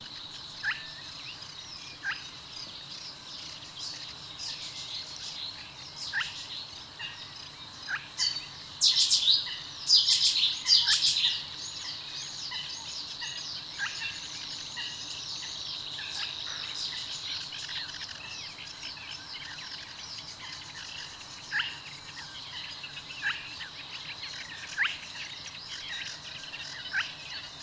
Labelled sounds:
Spotted Crake (Porzana porzana)
- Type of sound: song
- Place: Saint-Vigor-d'Ymonville, Seine-Maritime, Normandie, France
- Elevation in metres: 0
- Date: 2019-04-23 06:30
- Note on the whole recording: TascamDR05 and Wildtronics parabole. In four parts